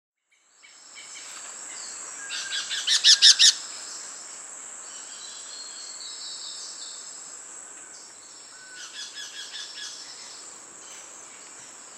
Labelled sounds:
Carmiol's Tanager (Chlorothraupis carmioli)
- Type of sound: call
- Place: Ibe Igar trail, Nusagandi, Panama
- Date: 2015-02-22 7:00